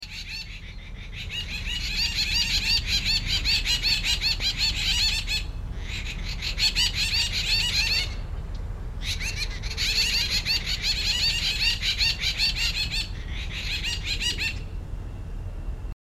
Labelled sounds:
Large Grey Babbler (Argya malcolmi)
- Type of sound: call
- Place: Rewari, India
- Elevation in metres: 20
- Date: 2011-12-21